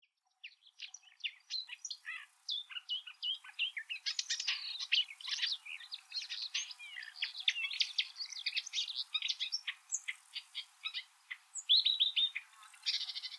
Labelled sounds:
Marsh Warbler (Acrocephalus palustris)
- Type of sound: song
- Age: adult
- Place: City of Matlosana (near Klerksdorp), Southern DC, North West, South Africa
- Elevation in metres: 1400
- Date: 2022-03-05 15:00
- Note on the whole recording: Calling from area of thorn trees